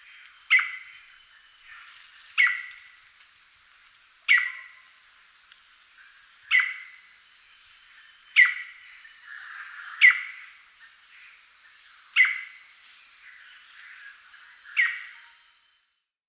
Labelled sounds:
White-lined Antbird (Myrmoborus lophotes)
- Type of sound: call